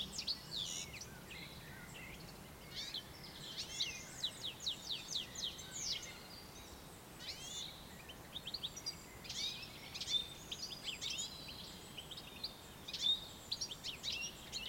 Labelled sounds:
European Goldfinch (Carduelis carduelis)
- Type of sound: song